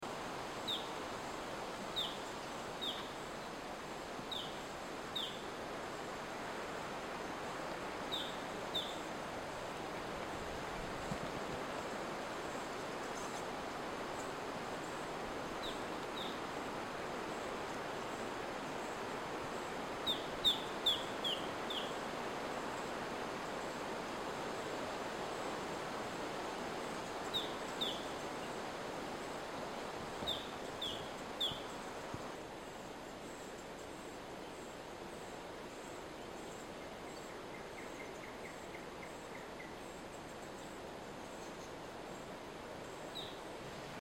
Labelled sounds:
White-throated Treecreeper (Cormobates leucophaea)
- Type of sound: call
- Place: O'Reilly's Rainforest Retreat, Lamington National Park, Queensland, Australia
- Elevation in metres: 900
- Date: 2016-12-23 16:00